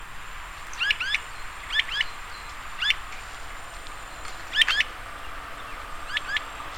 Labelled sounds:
Pied Plover (Hoploxypterus cayanus)